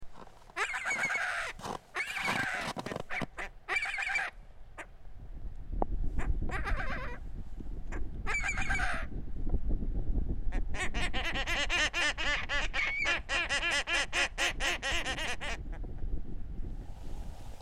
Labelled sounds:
South Polar Skua (Stercorarius maccormicki)
- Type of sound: call
- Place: Svarthamaren, Queen Maud Land, Antarctica
- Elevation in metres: 1700
- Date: 2008-12-01 12:00
- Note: duet and distress calls